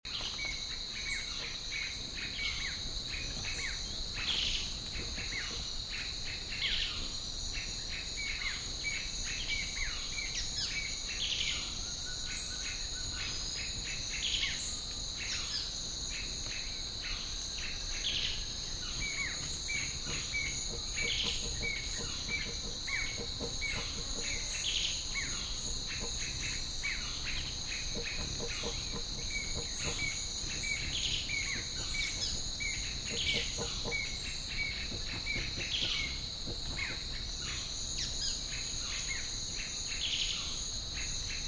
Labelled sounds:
Cinereous Antshrike (Thamnomanes caesius)
- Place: PNN Chiribiquete, mesay Alto, Colombia
- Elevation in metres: 350
- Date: 2000-01-01